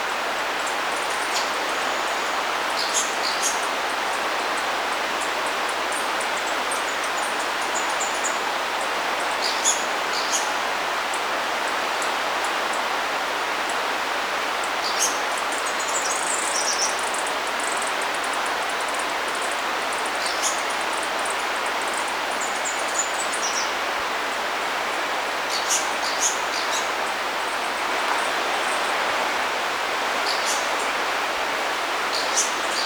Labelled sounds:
Crested Ant Tanager (Habia cristata)
- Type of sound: call